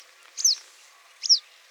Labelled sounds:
Western Yellow Wagtail (Motacilla flava)
- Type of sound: flight call
- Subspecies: flava
- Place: Lège-Cap-Ferret, Gironde, Nouvelle-Aquitaine, France
- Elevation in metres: 10
- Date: 2019-10-21 09:00